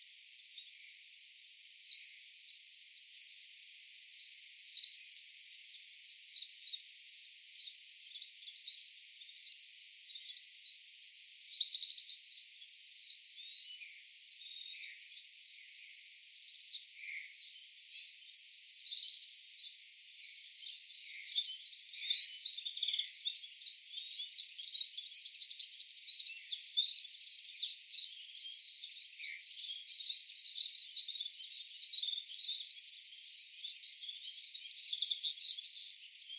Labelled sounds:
Red-fronted Serin (Serinus pusillus)